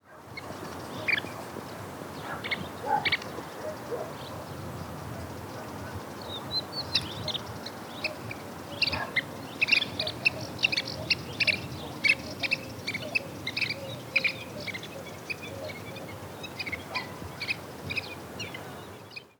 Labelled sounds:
Kentish Plover (Charadrius alexandrinus)
- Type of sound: call, flight call
- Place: Salinas da Ribeira do Almargem, Tavira, Faro, Portugal
- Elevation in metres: 0
- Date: 2021-06-26 20:51